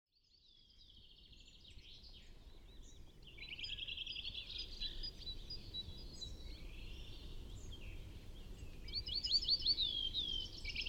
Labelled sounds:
Ortolan Bunting (Emberiza hortulana)
- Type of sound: song
- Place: Boden Municipality, Norrbottens län, Sweden
- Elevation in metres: 80
- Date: 2019-05-28 07:30